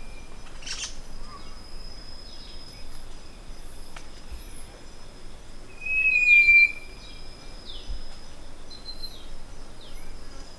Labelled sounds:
Chestnut-bellied Monarch (Monarcha castaneiventris)
- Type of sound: call